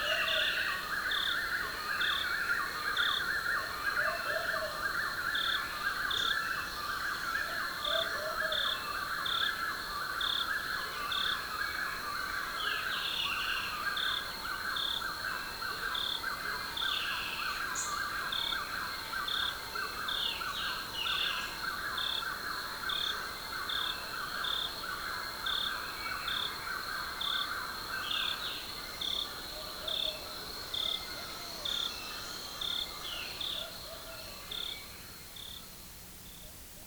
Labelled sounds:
Chestnut Wood Quail (Odontophorus hyperythrus)
- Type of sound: song